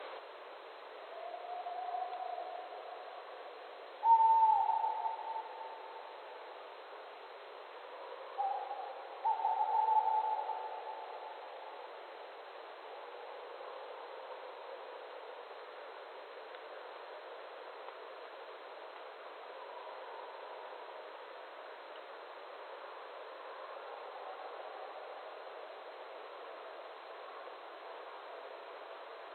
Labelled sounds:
Tawny Owl (Strix aluco)
- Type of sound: call, song
- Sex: female, male
- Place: Fischach (near Augsburg), Schwaben, Bayern, Germany
- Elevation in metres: 500
- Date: 2016-06-16 04:00
- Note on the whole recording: "...& approximate Trill call" -- in a young beech wood (in mixed forest) -- sound was trapped .(hab.AA) ...vielen dank an 'katha u. max', die meinen recorder vorort brachten!